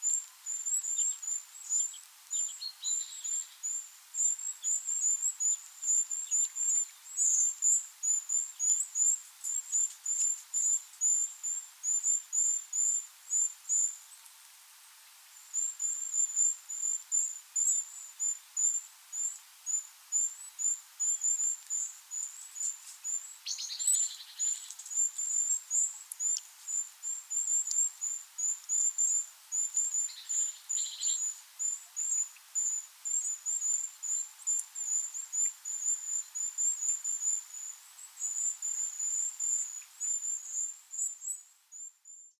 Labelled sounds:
Eurasian Treecreeper (Certhia familiaris)
- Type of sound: call